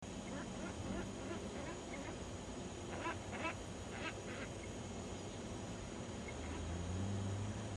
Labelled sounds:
White-faced Ibis (Plegadis chihi)
- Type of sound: flight call
- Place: Piriápolis, Uruguay
- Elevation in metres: 00
- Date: 2007-02-24 11:08